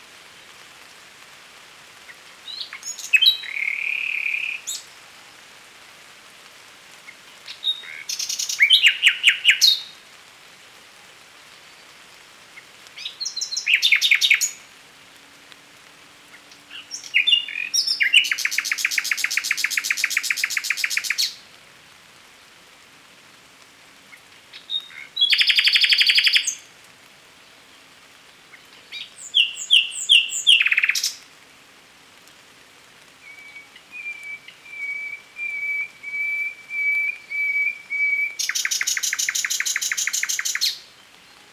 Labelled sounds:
Common Nightingale (Luscinia megarhynchos)
- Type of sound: song